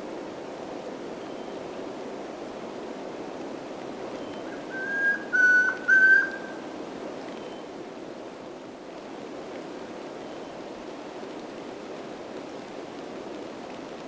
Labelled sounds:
Chestnut-crowned Antpitta (Grallaria ruficapilla)
- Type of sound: song